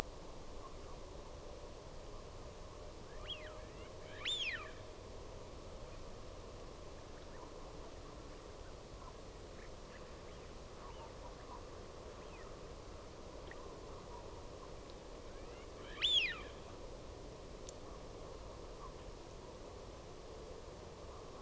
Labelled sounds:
Eurasian Wigeon (Mareca penelope)
- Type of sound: call
- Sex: male
- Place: Tacumshin Lake (East End), County Wexford, Ireland
- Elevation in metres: 0
- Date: 2024-01-06 22:00